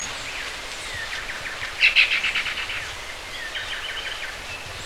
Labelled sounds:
Black Antbird (Cercomacroides serva)
- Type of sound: call
- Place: Archidona area, Napo, Ecuador
- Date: 2006-02-19 14:00
- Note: ID certainty 100%. (Archiv. tape 193 side B track 13 seq. A)